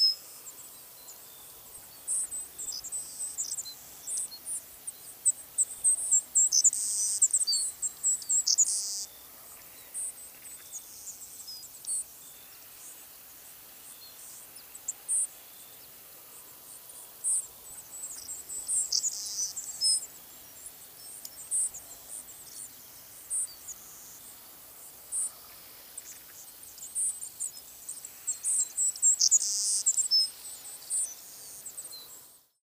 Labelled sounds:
Savannah Sparrow (Passerculus sandwichensis)